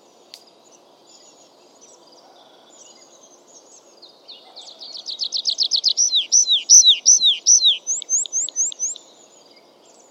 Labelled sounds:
Tree Pipit (Anthus trivialis)
- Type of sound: song